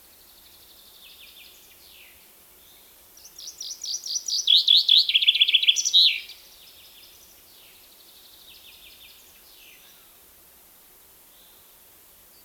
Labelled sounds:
Common Chaffinch (Fringilla coelebs)
- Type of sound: song